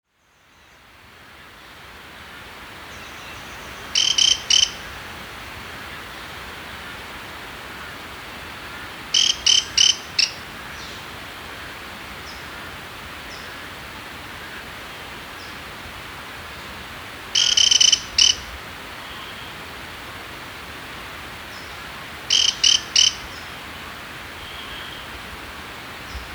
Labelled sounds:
Scale-crested Pygmy Tyrant (Lophotriccus pileatus)
- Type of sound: song
- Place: Yanachaga Chemillen, Peru
- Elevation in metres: 1000